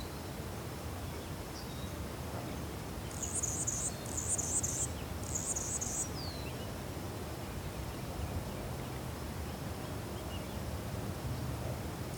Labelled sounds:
Anna's Hummingbird (Calypte anna)